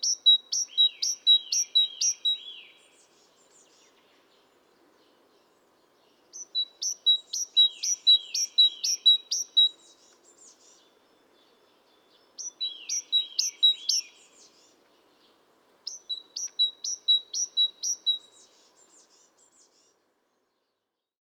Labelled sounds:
Great Tit (Parus major)
- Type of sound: song